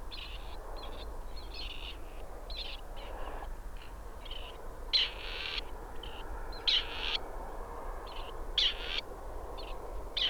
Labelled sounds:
Grey Partridge (Perdix perdix)